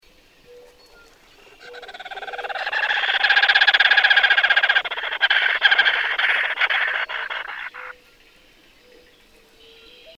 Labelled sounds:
Black Rail (Laterallus jamaicensis)
- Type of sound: call
- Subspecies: jamaicensis
- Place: Fort Lyon Marshes, Bent Co., Colorado, United States
- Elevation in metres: 1170
- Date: 2012-05-04 17:30